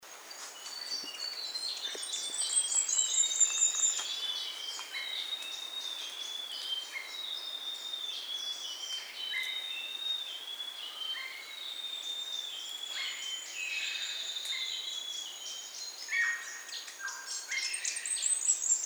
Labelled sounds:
New Zealand Fantail (Rhipidura fuliginosa)
- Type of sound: song
- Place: Waipapa Ecological Area, Pureora Forest, North Island, New Zealand
- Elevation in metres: 300
- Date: 2015-11-24 09:30
- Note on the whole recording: Natural song from an unseen bird in midstory of native forest